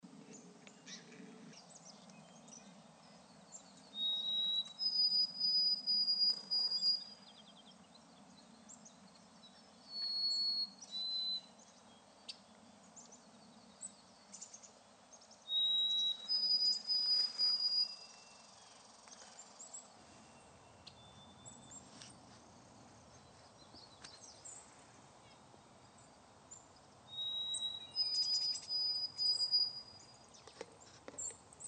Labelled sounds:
White-throated Sparrow (Zonotrichia albicollis)
- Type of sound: call, song
- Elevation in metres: 500
- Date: 2012-07-18 08:00
- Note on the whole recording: It is interesting to note that at least two birds are singing and one of them is singing at the frequency of 3K to 4K Hz and the other bird is singing at the frequency of 3.9K Hz to 5.1 K Hz higher. I am not sure if this is common or rare